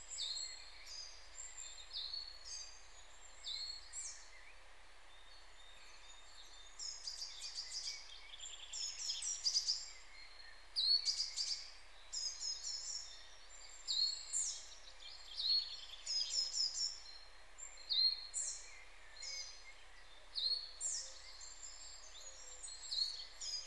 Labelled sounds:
Coal Tit (Periparus ater)